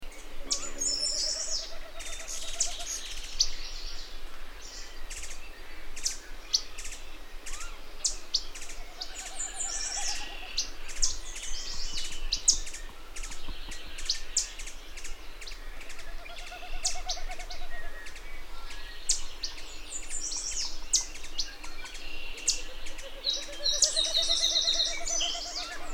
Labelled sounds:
Ruby-throated Hummingbird (Archilochus colubris)
- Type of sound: call
- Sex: female
- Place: 3 km south of Fishing Lake, SK, Canada
- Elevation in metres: 3
- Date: 2013-06-07 09:57